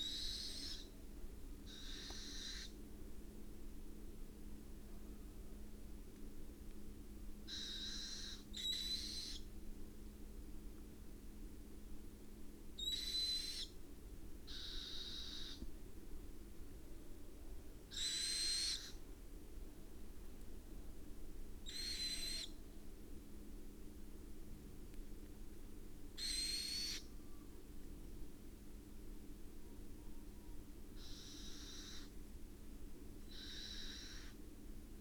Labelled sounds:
Little Owl (Athene noctua)
- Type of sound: call